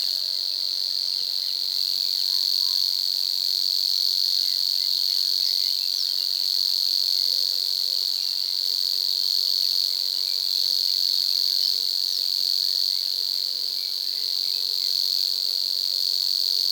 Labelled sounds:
Savi's Warbler (Locustella luscinioides)